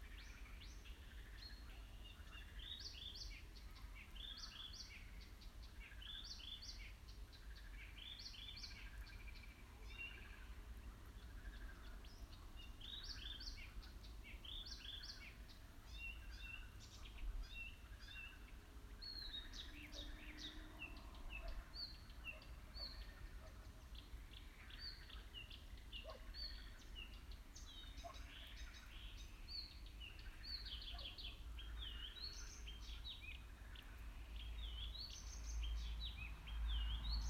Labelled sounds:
Blyth's Reed Warbler (Acrocephalus dumetorum)
- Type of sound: song